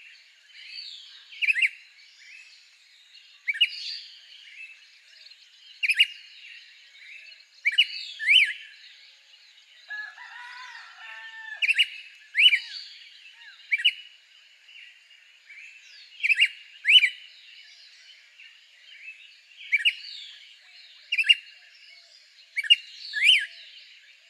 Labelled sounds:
Yellow Grosbeak (Pheucticus chrysopeplus)
- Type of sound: song